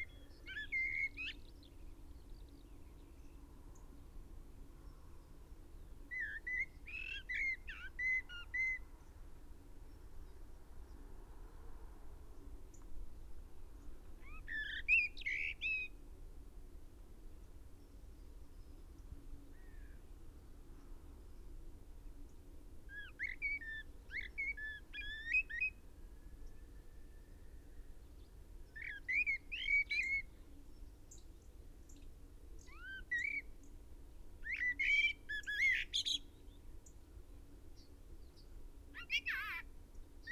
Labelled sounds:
Common Blackbird (Turdus merula)
- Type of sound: song